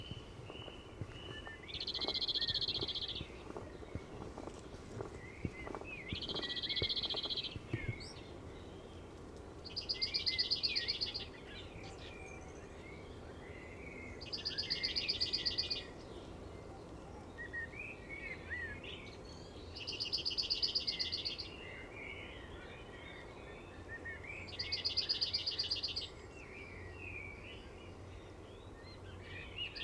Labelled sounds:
Cirl Bunting (Emberiza cirlus)
- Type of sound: song
- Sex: male
- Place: Carolles, Manche, Normandie, France
- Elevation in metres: 60
- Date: 2021-05-15 12:00